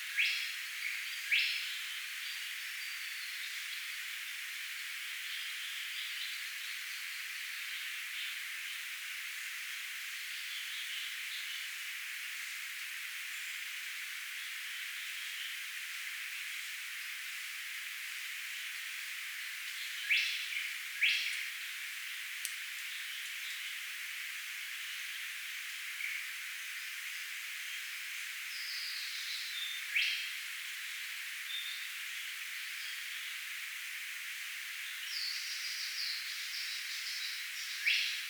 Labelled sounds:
Common Square-tailed Drongo (Dicrurus ludwigii)
- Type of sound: call
- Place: Funo camp, Chita Forest, southern Udzungwa Scarp, Tanzania
- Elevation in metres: 896
- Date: 2019-07-05 07:42